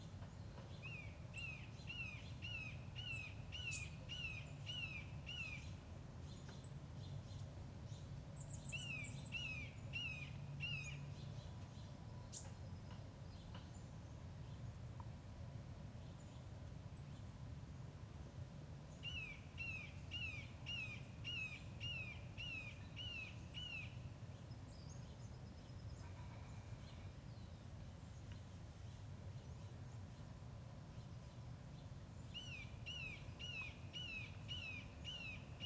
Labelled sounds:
Red-shouldered Hawk (Buteo lineatus)
- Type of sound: flight call
- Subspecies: elegans
- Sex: male
- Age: adult
- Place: San Anselmo, Marin County, California, United States
- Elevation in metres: 100
- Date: 2020-07-15 02:30